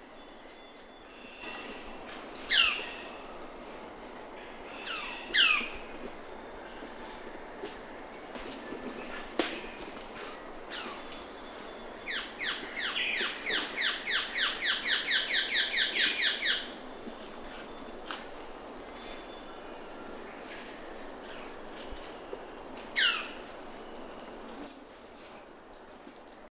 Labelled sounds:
Wilson's Bird-of-paradise (Diphyllodes respublica)
- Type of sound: call, song
- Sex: male
- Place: Selat Sagawin, Batanta, Raja Ampat, West Papua, Indonesia
- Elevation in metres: 340
- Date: 2013-07-31 07:15
- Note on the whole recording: Same male as XC163283, XC163284